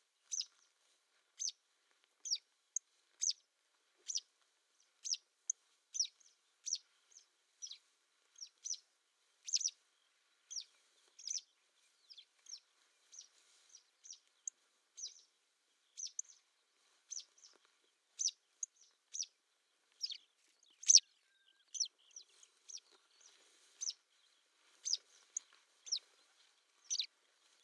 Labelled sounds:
Citrine Wagtail (Motacilla citreola)
- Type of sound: alarm call